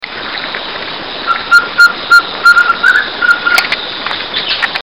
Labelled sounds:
Wing-barred Piprites (Piprites chloris)
- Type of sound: call
- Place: Parque Nacional da Serra do Itajaí, Santa Catarina, Brazil
- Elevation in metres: 450
- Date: 2007-04-28 10:13